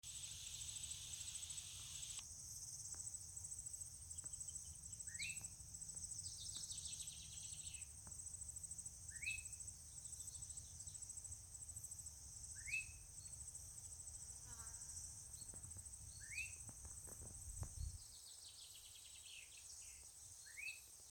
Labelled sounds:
New Zealand Fernbird (Poodytes punctatus)
- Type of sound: call
- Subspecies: vealeae
- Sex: male
- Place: Tokaanu Old Wharf, Lake Taupo, New Zealand
- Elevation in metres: 380
- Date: 2018-01-13 15:30
- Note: Strange "tooreep" whistle call. Presumed male as female can be heard giving regular duet response in the background. Bird began calling spontaneously on a hot afternoon. It was perched up on a stick, right in the open